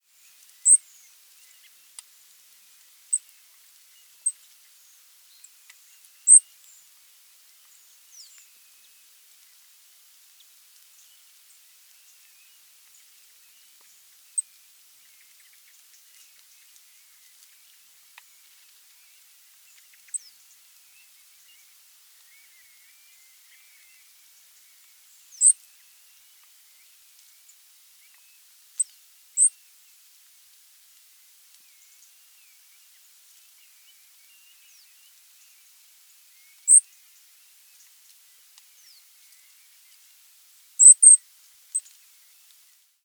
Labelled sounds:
Goldcrest (Regulus regulus)
- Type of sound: call
- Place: Schiermonnikoog, Schiermonnikoog, Friesland, Netherlands
- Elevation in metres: 0
- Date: 2014-10-14 15:00